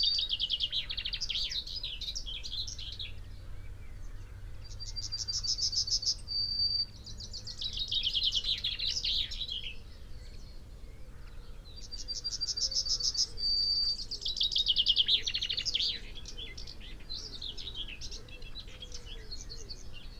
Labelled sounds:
Common Whitethroat (Curruca communis)
- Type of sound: song